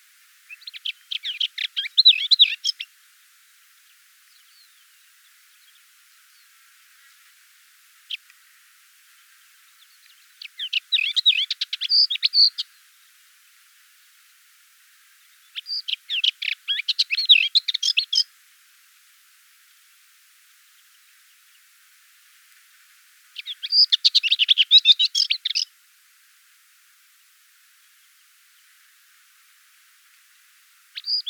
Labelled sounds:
Lesser Whitethroat (Curruca curruca)
- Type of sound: song